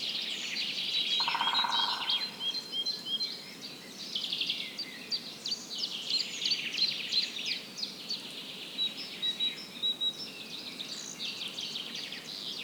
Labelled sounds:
Great Spotted Woodpecker (Dendrocopos major)
- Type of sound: drumming